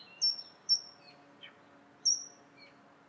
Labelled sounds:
Short-toed Treecreeper (Certhia brachydactyla)
- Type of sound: call
- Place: Frankfurt am Main, Germany
- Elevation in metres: 120
- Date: 2023-06-24 08:26